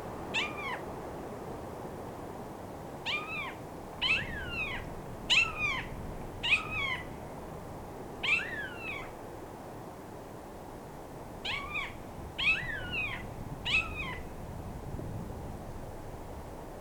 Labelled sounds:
Siberian Jay (Perisoreus infaustus)